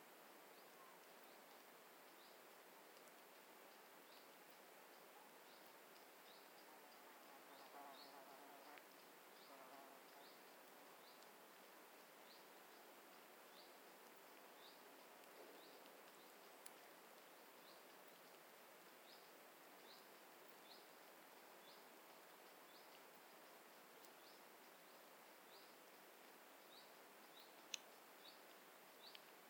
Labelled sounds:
Common Chiffchaff (Phylloscopus collybita)
- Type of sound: call